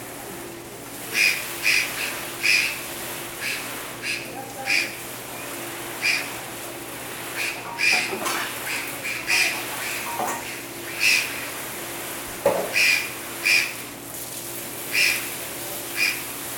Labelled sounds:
White-throated Magpie-Jay (Calocitta formosa)
- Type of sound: call
- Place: Cerro Lodge, Tarcoles, Puntarenas, Costa Rica
- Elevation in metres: 20
- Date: 2020-03-03 16:30